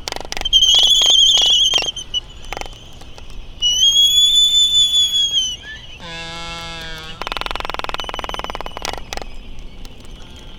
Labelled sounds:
Laysan Albatross (Phoebastria immutabilis)